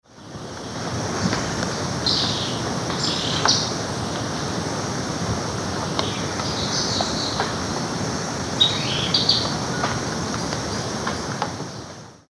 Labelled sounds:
Golden-headed Manakin (Ceratopipra erythrocephala)
- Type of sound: song
- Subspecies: berlepschi
- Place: Morona-Santiago: e-slope Cord. de Cutucú: Uuntsuants, Ecuador
- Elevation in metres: 850
- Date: 2002-01-30 08:30